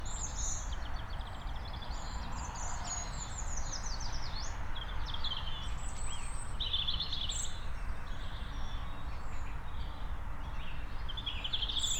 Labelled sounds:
Eurasian Treecreeper (Certhia familiaris)
- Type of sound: song
- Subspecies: britannica
- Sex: male
- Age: adult
- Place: Ryedale District, (near Helperthorpe), North Yorkshire, England, United Kingdom
- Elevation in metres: 80
- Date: 2020-02-14 07:10
- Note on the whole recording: Treecreeper song ... SASS to Zoom H5 ... not filtered ... background noise ... taken from extended recording